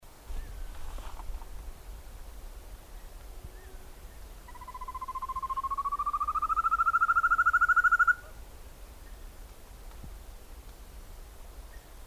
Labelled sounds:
Rufous-tailed Antthrush (Chamaeza ruficauda)
- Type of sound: Song
- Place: Parque Nacional Itatiaia (Hotel Simon), Rio de Janeiro, Brazil
- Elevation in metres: 1080
- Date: 2004-02-23